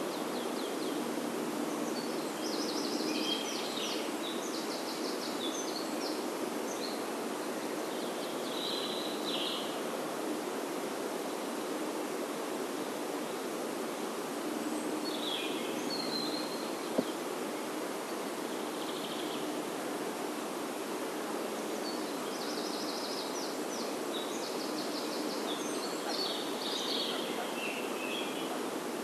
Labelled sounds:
Common Cuckoo (Cuculus canorus)
- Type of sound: trillern